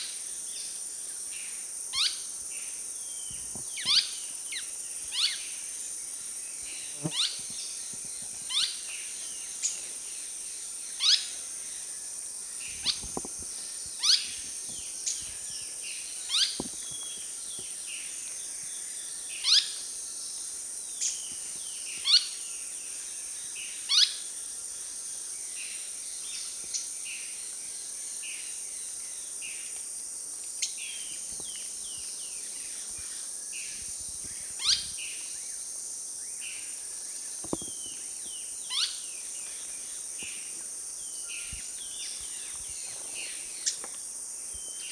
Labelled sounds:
Para Foliage-gleaner (Automolus paraensis)
- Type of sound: call